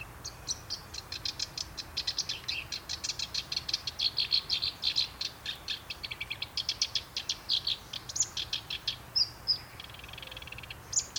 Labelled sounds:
Black-browed Reed Warbler (Acrocephalus bistrigiceps)